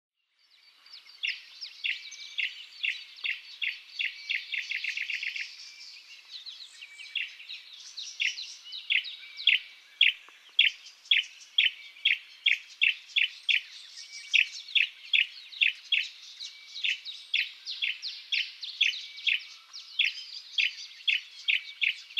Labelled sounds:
Little Rush Warbler (Bradypterus baboecala)
- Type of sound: song
- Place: Kransvleipoort, Clanwilliam, Western Cape, South Africa
- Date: 2017-09-23 08:00